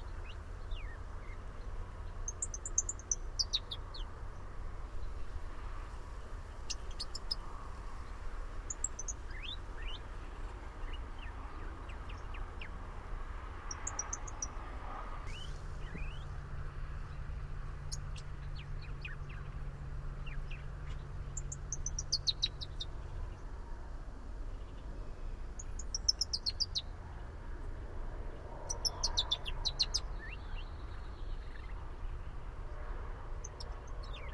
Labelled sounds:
Pyrrhuloxia (Cardinalis sinuatus)
- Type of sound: song